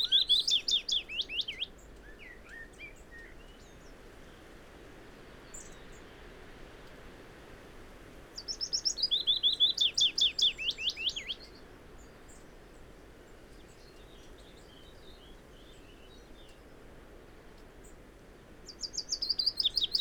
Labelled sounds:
Willow Warbler (Phylloscopus trochilus)
- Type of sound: song